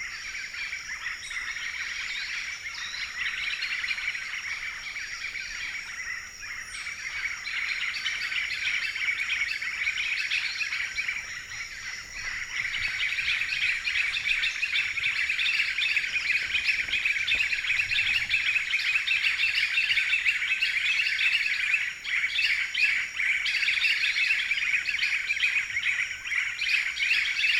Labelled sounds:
White-fronted Nunbird (Monasa morphoeus)